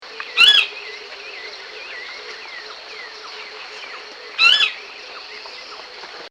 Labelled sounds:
Golden-tailed Woodpecker (Campethera abingoni)
- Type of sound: call
- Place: Rwanda Kibungo area, Rwanda
- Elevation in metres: 1403
- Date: 2010-04-25 07:43